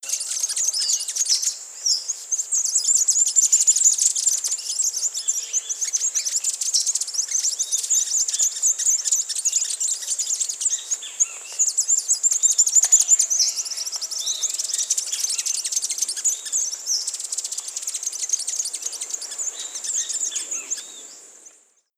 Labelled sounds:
White-eared Conebill (Conirostrum leucogenys)
- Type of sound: song
- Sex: male
- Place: Mana Dulce, Cundinamarca, Colombia
- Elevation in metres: 380
- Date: 2018-07-21 16:30
- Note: (Family) group of 3-4 birds. This is the male singing, always close/interacting with female/juv. bird